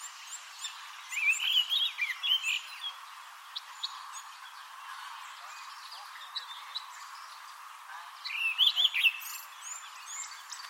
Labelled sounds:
Kurrichane Thrush (Turdus libonyana)
- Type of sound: song
- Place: Rustenburg, Bojanala, North West, South Africa
- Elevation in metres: 1100
- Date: 2015-12-11 06:30
- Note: Bird seen singing from a low branch of a tree early in the morning in a large suburban garden